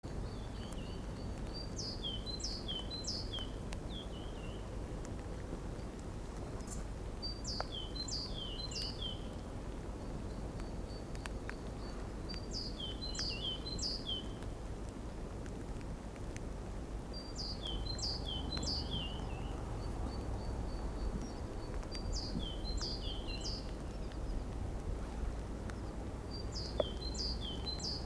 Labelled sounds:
Great Tit (Parus major)
- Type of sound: song
- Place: Noyabrsk, Gorod Noyabr'sk, Yamalo-Nenetskiy, Russian Federation
- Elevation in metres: 100
- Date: 2018-06-03 11:30